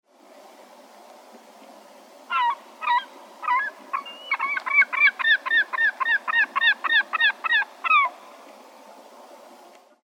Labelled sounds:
American Herring Gull (Larus smithsonianus)
- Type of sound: call
- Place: Montmagny, Québec, Canada
- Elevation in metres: 0
- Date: 2012-11-11 09:16
- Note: One adult eating a big fish at water's edge